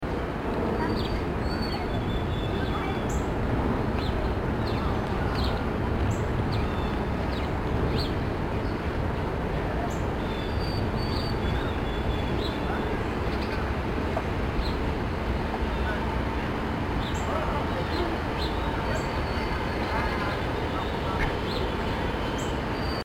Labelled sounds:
House Sparrow (Passer domesticus)
- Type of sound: song
- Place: Central Park, New York city, USA, United States
- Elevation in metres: 20
- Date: 2019-10-23 12:45
- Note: Birds calling from bushes in the Ramble. An Eastern Phoebe was seen nearby